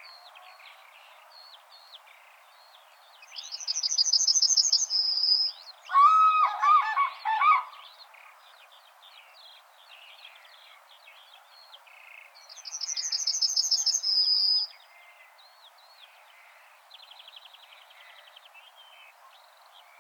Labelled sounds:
Yellowhammer (Emberiza citrinella)
- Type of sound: song